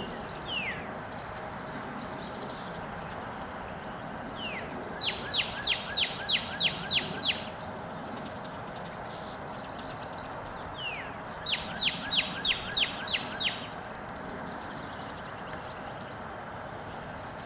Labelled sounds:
Northern Cardinal (Cardinalis cardinalis)
- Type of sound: call